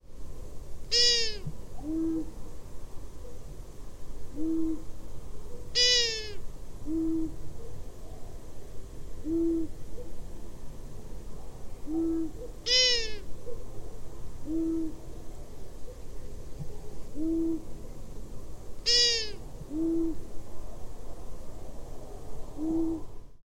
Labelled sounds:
Long-eared Owl (Asio otus)
- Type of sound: song
- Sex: female, male
- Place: Arrondissement de Neufchâteau (near Tellin), Luxembourg, Wallonia, Belgium
- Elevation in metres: 340
- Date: 2021-04-14 21:30
- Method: in the hand